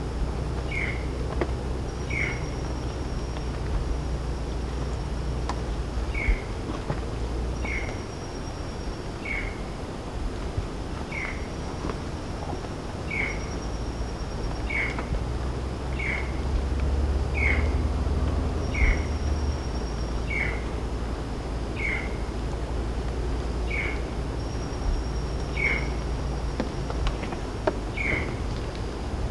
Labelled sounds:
Hombron's Kingfisher (Actenoides hombroni)
- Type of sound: song